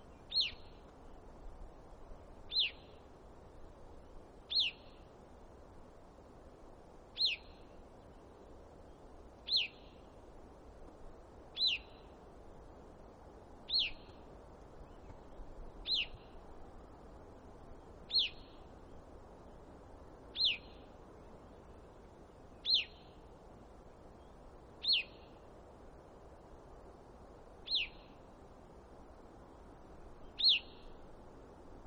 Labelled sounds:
Grey-cheeked Thrush (Catharus minimus)